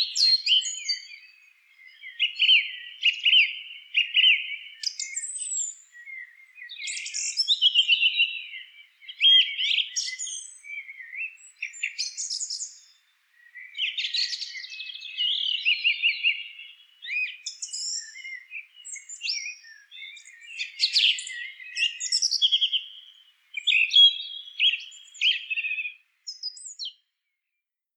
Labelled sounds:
Song Thrush (Turdus philomelos)
- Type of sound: song